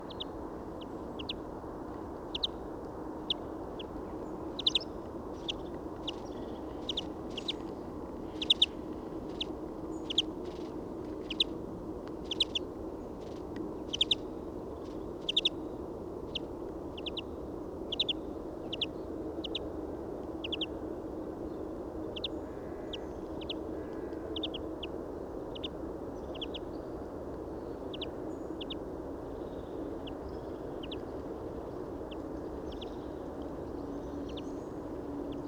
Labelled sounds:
European Greenfinch (Chloris chloris)
- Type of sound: flight call
- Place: Forêt de Sénart (near Draveil), Essonne, Île-de-France, France
- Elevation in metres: 80
- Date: 2019-10-03 09:56